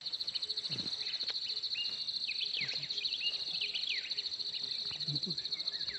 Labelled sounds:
Kretschmer's Longbill (Macrosphenus kretschmeri)
- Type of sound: call
- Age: adult
- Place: Amani nature reserve, East Usambara, Tanga, Tanzania
- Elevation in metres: 900
- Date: 2022-11-15 8:05